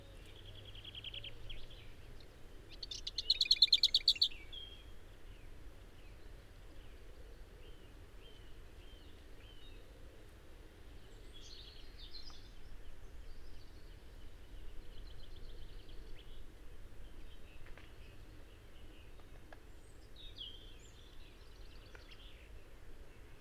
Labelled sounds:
Lesser Whitethroat (Curruca curruca)
- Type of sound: song
- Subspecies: curruca
- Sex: male
- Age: adult
- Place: Ryedale District (near Helperthorpe), North Yorkshire, England, United Kingdom
- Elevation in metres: 80
- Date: 2020-05-13 07:46
- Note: Lesser whitethroat song ... dpa 4060s in parabolic to MixPre3 ... not edited ... background noise ... head meets parabolic at end